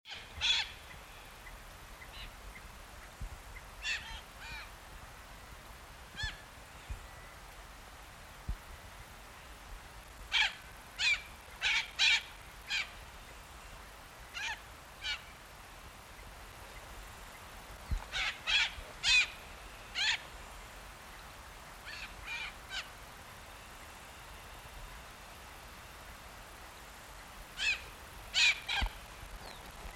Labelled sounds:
Golden-plumed Parakeet (Leptosittaca branickii)
- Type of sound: call
- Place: Área La Ceja/Toche, Colombia
- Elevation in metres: 2800
- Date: 1998-06-18